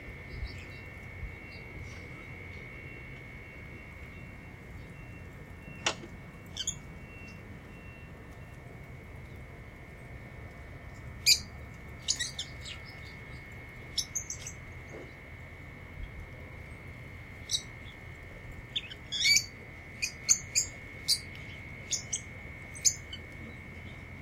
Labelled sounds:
Rosy-faced Lovebird (Agapornis roseicollis)
- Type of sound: call